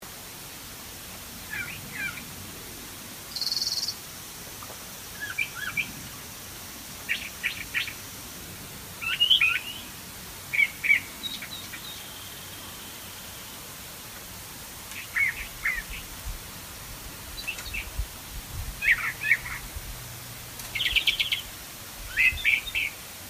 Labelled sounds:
Brown Thrasher (Toxostoma rufum)
- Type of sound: song
- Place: Tama (near Burlington), Des Moines, Iowa, United States
- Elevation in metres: 220
- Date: 2017-04-17 17:30
- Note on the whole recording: Kind of a softer song from bird at edge of deciduous forest about 50ft above me. Same individual as XC373480. Amplified and high pass filter with Audacity